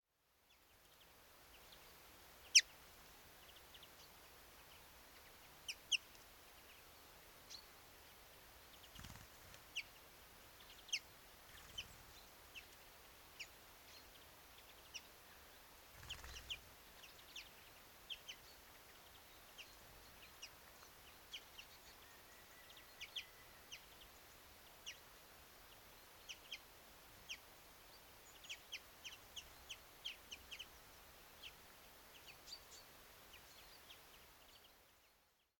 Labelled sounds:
Common Chaffinch (Fringilla coelebs)
- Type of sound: flight call
- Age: adult
- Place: Valle del Guadiato (near Villaviciosa de Córdoba), Córdoba, Andalucía, Spain
- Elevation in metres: 320
- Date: 2023-12-22
- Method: in the hand